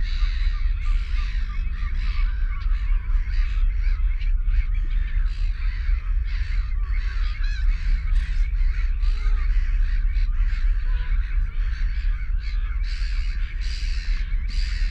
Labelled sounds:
Black-headed Gull (Chroicocephalus ridibundus)
- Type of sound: call